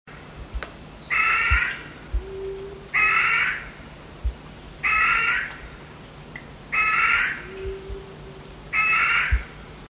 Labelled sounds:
Chestnut Forest Rail (Rallicula rubra)
- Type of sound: call
- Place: Lake Habbema trek, Snow Mountains, Papua, Indonesia
- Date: 2002-06-26 09:00